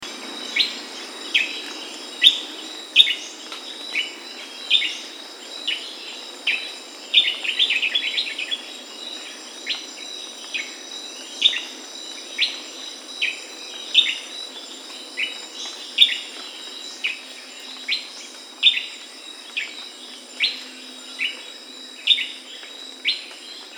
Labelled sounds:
Cream-vented Bulbul (Pycnonotus simplex)
- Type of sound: call, song
- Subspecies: simplex
- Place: Johor, Panti Forest Reserve, Bunker Trail, c.1km, Malaysia
- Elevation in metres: 30
- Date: 2012-12-03 06:58
- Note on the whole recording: Calling just after dawn in quite dense vegetation at forest edge - the bird was not seen calling but Cream-vented Bulbul came in immediately to playback after this recording was made. There are a couple of song phrases on this track